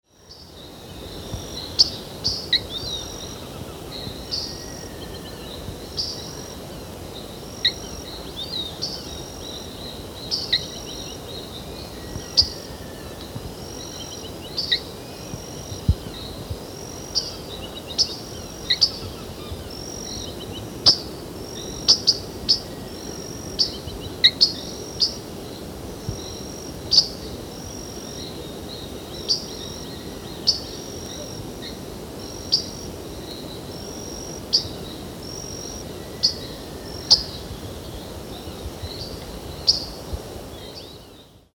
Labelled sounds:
Magpie Tanager (Cissopis leverianus)
- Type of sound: call, calls
- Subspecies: leverianus
- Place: Morona-Santiago: e-slope Cord. de Cutucú: Uuntsuants, Ecuador
- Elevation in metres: 560
- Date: 2002-02-01 18:00